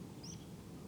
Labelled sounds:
Water Pipit (Anthus spinoletta)
- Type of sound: flight call
- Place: Gambaiseuil, Yvelines, Île-de-France, France
- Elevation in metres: 150
- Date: 2018-02-18 08:00